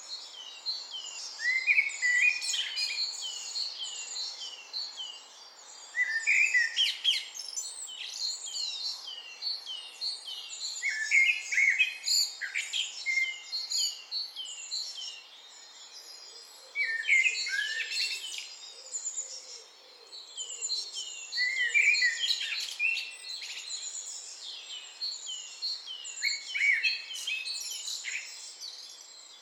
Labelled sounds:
Common Blackbird (Turdus merula)
- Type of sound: song